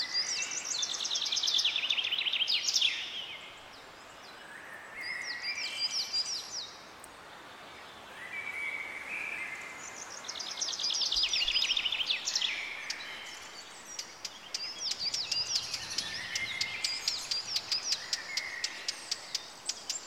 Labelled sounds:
Common Chaffinch (Fringilla coelebs)
- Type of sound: song
- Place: Olbramovice, Benešov District, Central Bohemian Region, Czech Republic
- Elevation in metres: 460
- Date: 2023-05-20 08:30